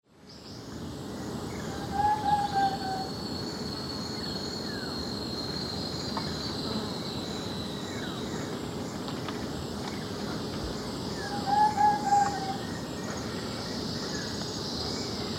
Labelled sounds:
Thrush-like Antpitta (Myrmothera campanisona)
- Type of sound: song
- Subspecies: signata
- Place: Morona-Santiago: e-slope Cord. de Cutucú: Uuntsuants, Ecuador
- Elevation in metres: 650
- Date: 2002-01-20 10:30